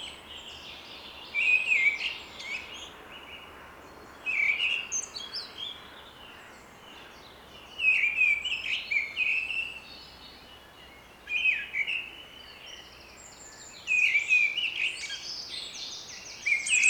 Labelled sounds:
Mistle Thrush (Turdus viscivorus)
- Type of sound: song